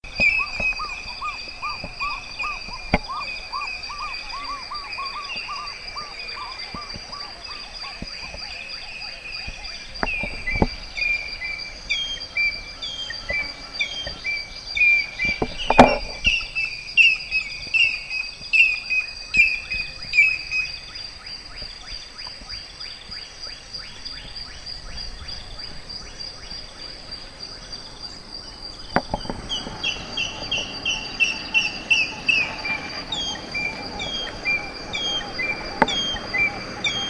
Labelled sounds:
African Grey Hornbill (Lophoceros nasutus)
- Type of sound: song
- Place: Mole National Park, Ghana
- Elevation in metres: 460
- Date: 2013-09-23 13:30